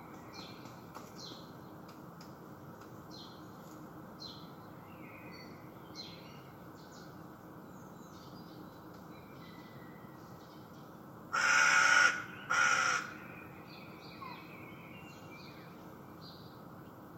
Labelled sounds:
Hooded Crow (Corvus cornix)
- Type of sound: alarm call